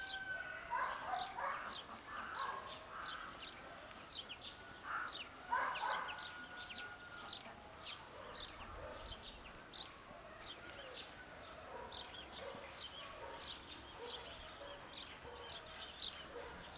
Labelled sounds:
House Sparrow (Passer domesticus)
- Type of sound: call